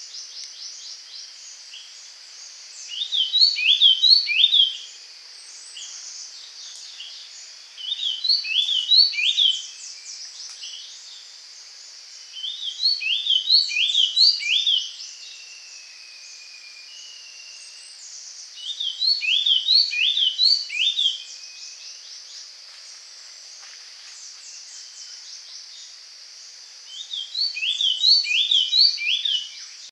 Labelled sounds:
Elegant Tit (Pardaliparus elegans)
- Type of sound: song